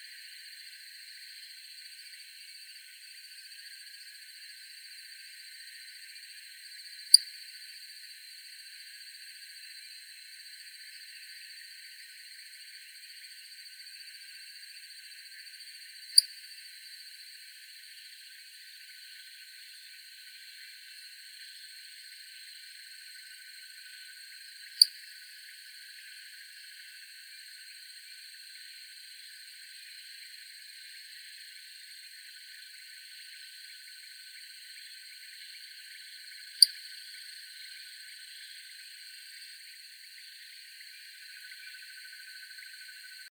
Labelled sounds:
Sickle-winged Nightjar (Eleothreptus anomalus)